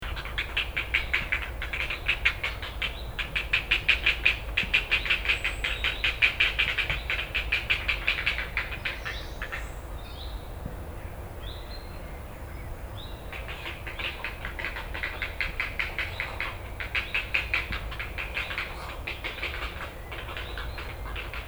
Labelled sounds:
Grey Heron (Ardea cinerea)
- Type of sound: fledgling calls
- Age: nestling
- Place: Rijswijkse Bos, Rijswijk, ZH, Netherlands
- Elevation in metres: 0
- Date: 2010-05-08 20:00
- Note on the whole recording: young calling up a tree